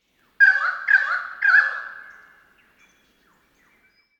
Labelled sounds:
Pied Currawong (Strepera graculina)
- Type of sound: song
- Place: Barrington Tops, New South Wales, Australia
- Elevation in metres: 1400
- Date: 2014-11-03 09:00